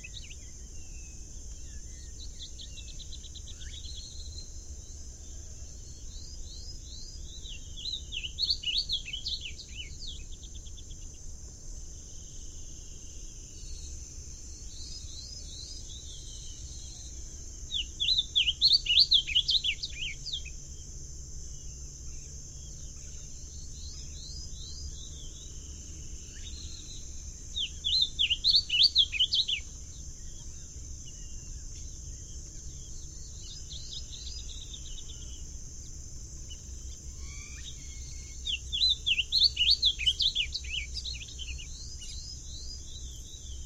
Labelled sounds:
Grey-crowned Yellowthroat (Geothlypis poliocephala)
- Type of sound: song